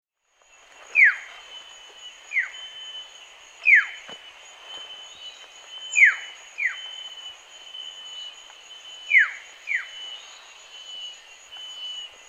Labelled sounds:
Black-chested Jay (Cyanocorax affinis)
- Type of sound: call
- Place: RNA El Paujil, Santander, Colombia
- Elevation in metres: 310
- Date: 2011-02-02 17:00